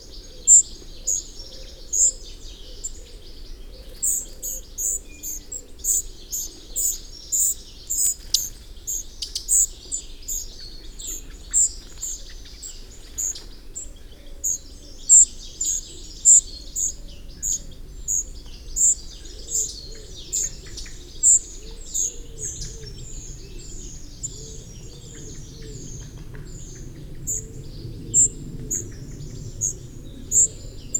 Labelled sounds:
Spotted Flycatcher (Muscicapa striata)
- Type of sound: call
- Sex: male
- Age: juvenile
- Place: Ryedale District (near East Lutton), North Yorkshire, England, United Kingdom
- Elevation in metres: 90
- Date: 2011-07-30 07:35
- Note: Spotted flycatcher calls ... not filtered ... parabolic ... recorded close to nest site ... adult coming in occasionally to feed youngsters